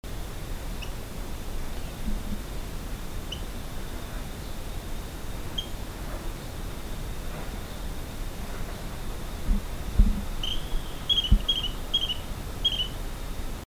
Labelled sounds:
Hangnest Tody-Tyrant (Hemitriccus nidipendulus)
- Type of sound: song
- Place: Ribeirão Grande, São Paulo, Brazil
- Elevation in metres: 800
- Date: 2009-06-29 10:30